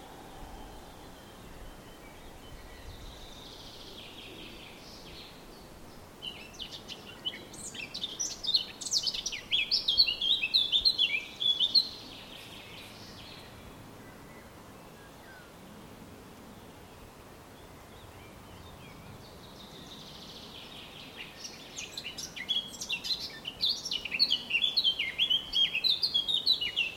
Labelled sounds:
Eurasian Blackcap (Sylvia atricapilla)